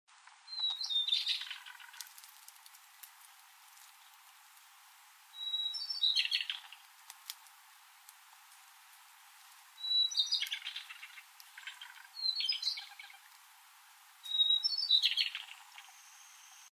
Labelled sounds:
Taiwan Shortwing (Brachypteryx goodfellowi)
- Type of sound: song
- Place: Mt. Hehuan Service Station, Taroko National Park, Taiwan
- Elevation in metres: 3000
- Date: 2018-04-06 14:00